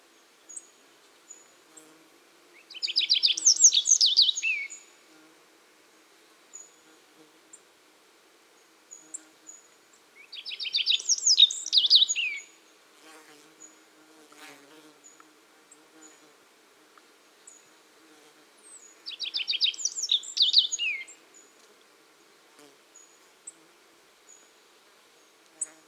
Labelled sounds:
Yellow-browed Bunting (Emberiza chrysophrys)
- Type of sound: call, song
- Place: Road to Teplie Ozera, Irkutsk Oblast, Russian Federation
- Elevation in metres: 480
- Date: 2019-06-21 05:00